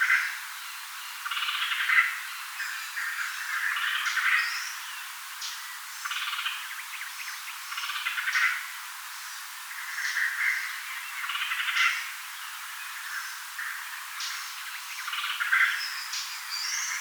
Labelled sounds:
Little Greenbul (Eurillas virens)
- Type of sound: call